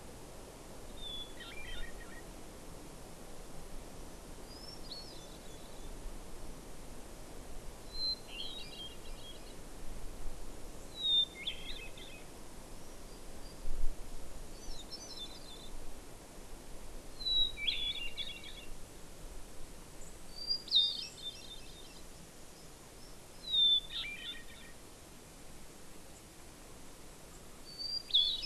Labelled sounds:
Hermit Thrush (Catharus guttatus)
- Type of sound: song
- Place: Little Faraday Island, Haida Gwaii, British Columbia, Canada
- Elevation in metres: 10
- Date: 2013-04-17 07:30